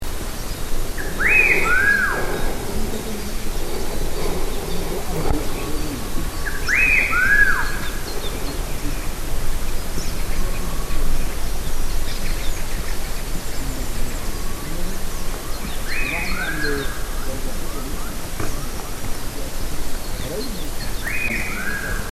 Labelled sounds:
Great Parrotbill (Conostoma aemodium)
- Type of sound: song
- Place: Thrumsing La, Bhutan
- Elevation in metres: 3400
- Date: 2011-07-04 10:43